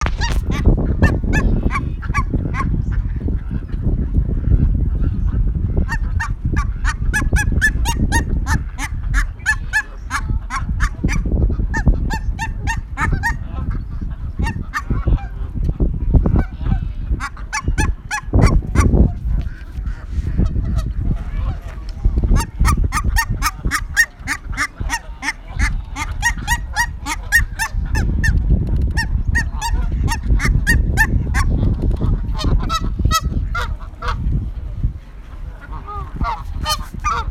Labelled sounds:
Cackling Goose (Branta hutchinsii)
- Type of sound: call
- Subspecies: minima
- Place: Apollo Community Regional Park (near Lancaster), Los Angeles County, California, United States
- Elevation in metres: 700
- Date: 2023-03-12 12:00